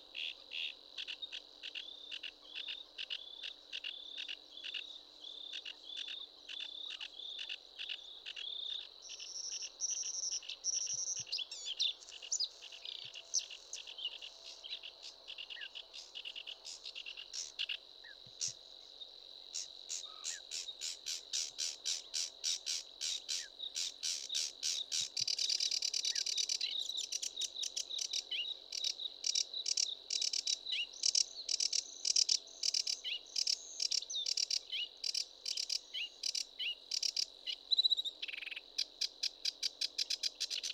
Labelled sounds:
Sedge Warbler (Acrocephalus schoenobaenus)